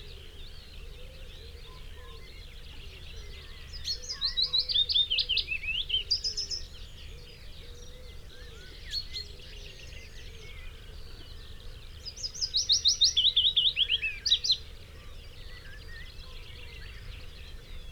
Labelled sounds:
Willow Warbler (Phylloscopus trochilus)
- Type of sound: song